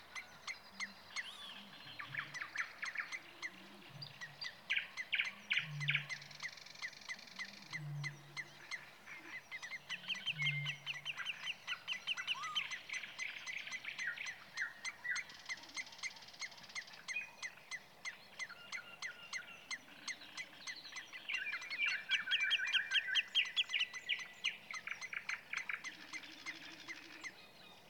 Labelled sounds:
Common Redshank (Tringa totanus)
- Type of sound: alarm call
- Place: Hjälstaviken, Uppland, Sweden
- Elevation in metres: 0
- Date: 2015-06-06 00:58